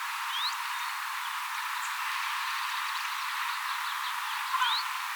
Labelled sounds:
Common Rosefinch (Carpodacus erythrinus)
- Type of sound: call
- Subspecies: grebnitskii
- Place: Baikal Ringing Station, Tankhoy, Irkutsk, Russian Federation
- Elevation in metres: 440
- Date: 2018-05-24 06:03